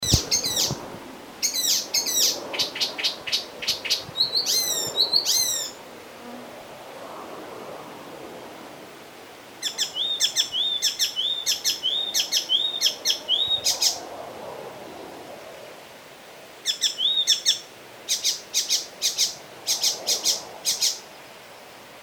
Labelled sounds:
Icterine Warbler (Hippolais icterina)
- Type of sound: song
- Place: Baltosios Vokės seniūnija (near Baltoji Vokė), Šalčininkų rajono savivaldybė, Vilniaus apskritis, Lithuania
- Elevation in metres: 130
- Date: 2018-07-03 12:55